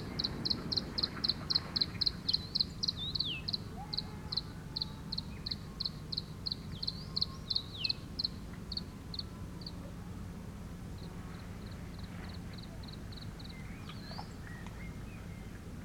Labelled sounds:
Bluethroat (Luscinia svecica)
- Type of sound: song